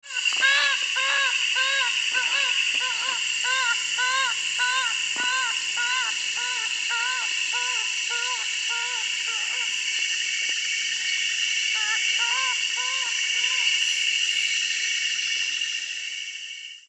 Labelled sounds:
Spot-breasted Ibis (Bostrychia rara)
- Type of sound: call
- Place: Nsuta Forest, Ghana
- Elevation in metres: 60
- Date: 2017-11-06 18:15